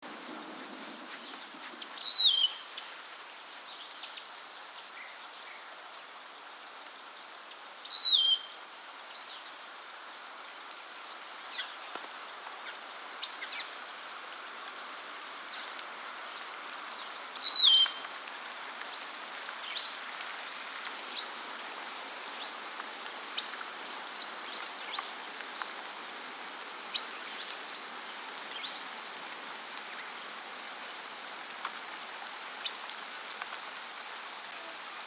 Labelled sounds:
Cape Wagtail (Motacilla capensis)
- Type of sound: call
- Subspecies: capensis
- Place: Benfontijn Gamereserve, Lejweleputswa, Free State, South Africa
- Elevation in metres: 1200
- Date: 2013-01-09